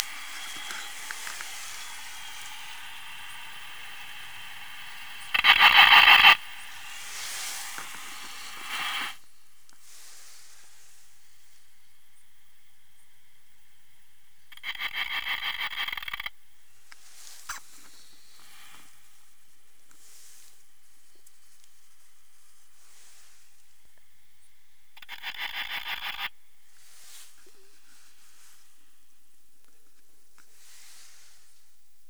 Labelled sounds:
Panaitoliko Greek Bush-cricket (Parnassiana panaetolikon)
- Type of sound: calling song
- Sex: male
- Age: adult
- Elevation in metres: 1600
- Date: 2011-08-13 19:28
- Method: studio recording
- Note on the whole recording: original filename: PAPN1101.wav, Tier in großem Drosophilaglas, Mikro darüber